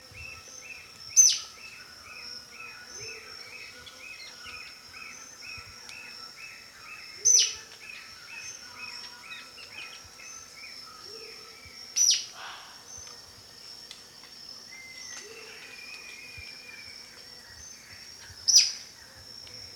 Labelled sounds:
Dot-winged Antwren (Microrhopias quixensis)
- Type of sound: call
- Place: Rio Cristalino Jungle Lodge, Mato Grosso, Brazil
- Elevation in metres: 200
- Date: 2005-07-25 08:30
- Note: ID certainty 100%. (Archiv. tape 375 side A track 23 seq. A)